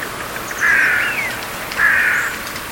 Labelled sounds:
Eurasian Wigeon (Mareca penelope)
- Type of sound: call
- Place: Östra Styran, Nynäshamn, Stockholms län, Sweden
- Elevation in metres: 30
- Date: 2018-10-19 12:00
- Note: Anas crecca, Anas platyrhynchos present